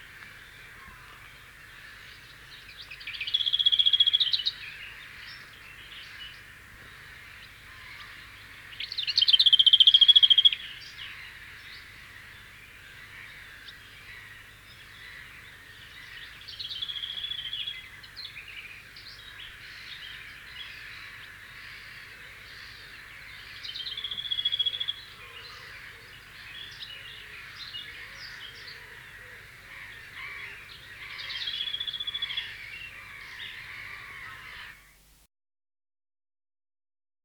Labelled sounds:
Lesser Whitethroat (Curruca curruca)
- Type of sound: song